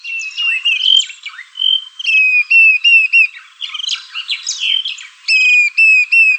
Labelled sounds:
Barred Wren-Warbler (Calamonastes fasciolatus)
- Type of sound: call
- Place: Klerksdorp, Southern DC, North West, South Africa
- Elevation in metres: 1500
- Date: 2019-02-05 06:00